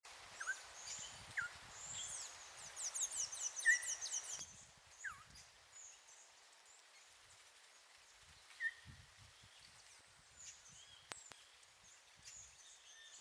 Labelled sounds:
Black-striped Sparrow (Arremonops conirostris)
- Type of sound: call, song
- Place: Arenal Volcano NP (Observatory Lodge), Alajuela, Costa Rica
- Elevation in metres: 750
- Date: 2019-02-18 07:30